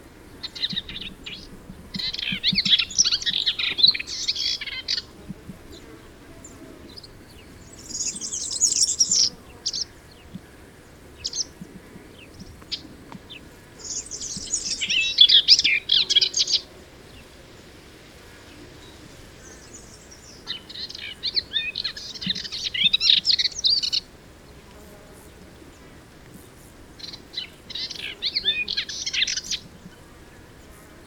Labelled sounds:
Melodious Warbler (Hippolais polyglotta)
- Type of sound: song
- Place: Paganico, Grosseto, Italy
- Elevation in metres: 100
- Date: 2009-06-28 13:45